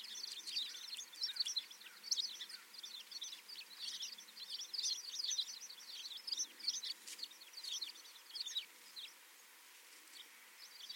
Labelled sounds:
American Tree Sparrow (Spizelloides arborea)